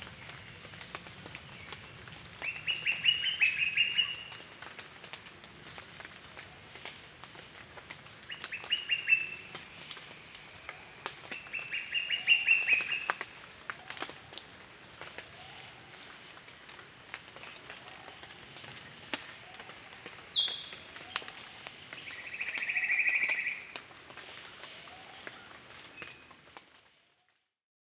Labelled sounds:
White-throated Treecreeper (Cormobates leucophaea)
- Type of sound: call